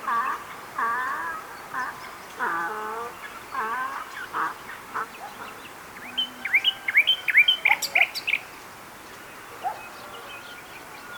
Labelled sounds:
Common Nightingale (Luscinia megarhynchos)